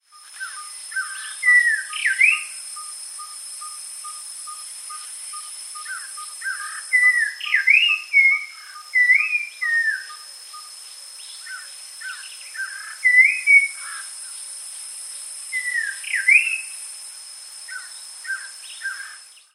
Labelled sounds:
Chorister Robin-Chat (Cossypha dichroa)
- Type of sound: imitation, song
- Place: Ndlambe Local Municipality (near Port Alfred), Western District, Eastern Cape, South Africa
- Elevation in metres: 170
- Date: 2022-01-12 07:55
- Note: Calling from riverine forest, imitating a Jackal Buzzard call with a slight "crow" edge to it, incorporated into its own song